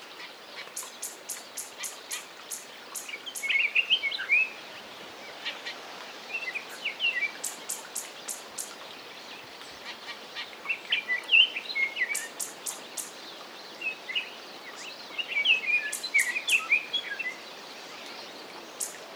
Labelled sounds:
Scott's Oriole (Icterus parisorum)